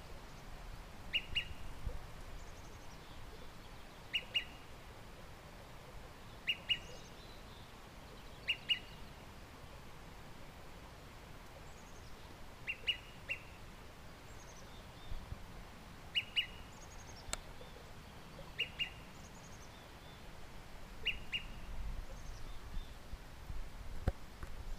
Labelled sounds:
Olive-sided Flycatcher (Contopus cooperi)
- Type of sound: call